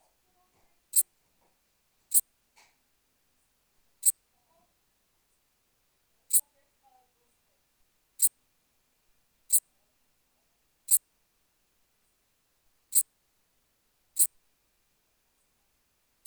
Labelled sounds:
Greek Marbled Bush-cricket (Eupholidoptera megastyla)